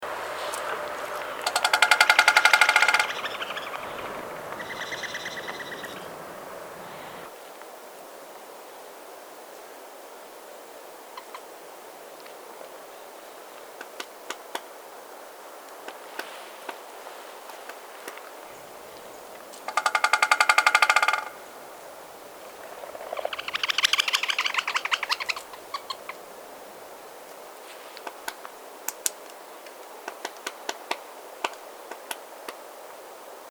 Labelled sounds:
American Three-toed Woodpecker (Picoides dorsalis)
- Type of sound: call, drumming
- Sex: male
- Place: Grand Mesa National Forest Visitor Center, Delta County, Colorado, United States
- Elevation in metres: 3100
- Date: 2015-04-22 10:46
- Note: Possibly two birds on this track since there was a pair